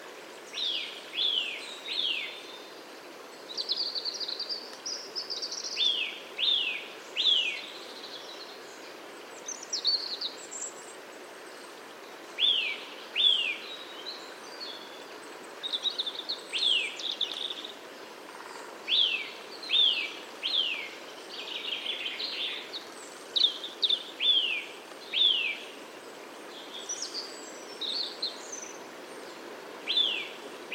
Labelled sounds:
Eurasian Nuthatch (Sitta europaea)
- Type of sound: call
- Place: Tyresta National Park, Sweden
- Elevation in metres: 70
- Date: 2021-04-04 09:30